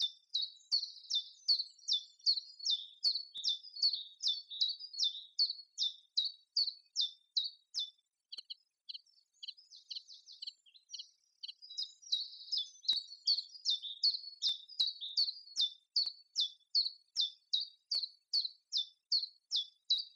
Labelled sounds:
Common Chiffchaff (Phylloscopus collybita)
- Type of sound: song